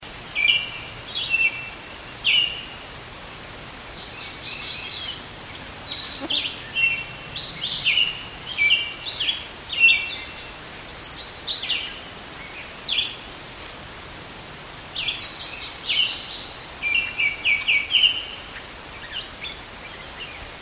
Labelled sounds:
Baltimore Oriole (Icterus galbula)
- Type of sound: song
- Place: Brinton Brook Sanctuary, Croton, New York, United States
- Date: 2015-05-10 02:30